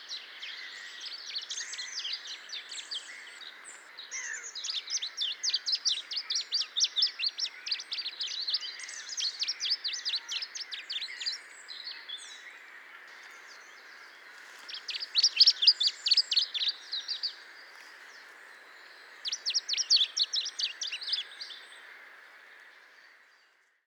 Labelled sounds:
Dusky Warbler (Phylloscopus fuscatus)
- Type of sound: song